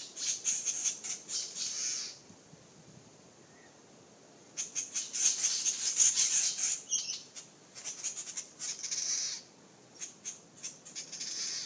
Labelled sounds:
Fiji Shrikebill (Clytorhynchus vitiensis)